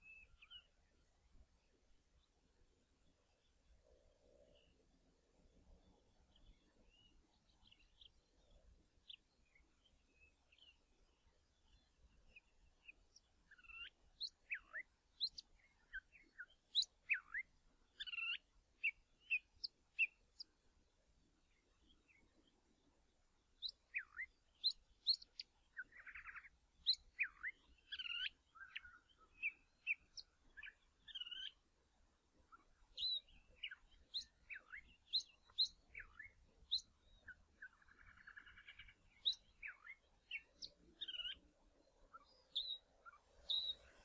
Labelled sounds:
Ocellated Thrasher (Toxostoma ocellatum)
- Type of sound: song